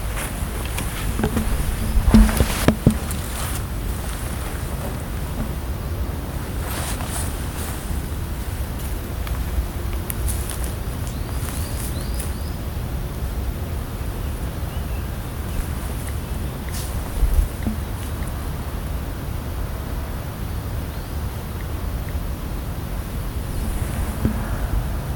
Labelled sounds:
Scarlet Minivet (Pericrocotus speciosus)